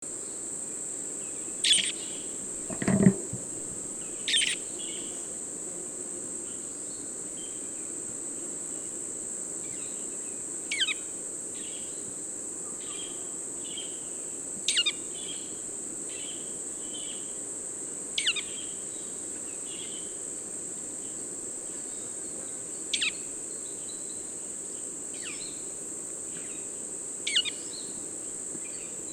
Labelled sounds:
Metallic Starling (Aplonis metallica)
- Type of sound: call
- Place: Bingil Bay, Queensland, Australia
- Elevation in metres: 30
- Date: 2011-10-30 08:00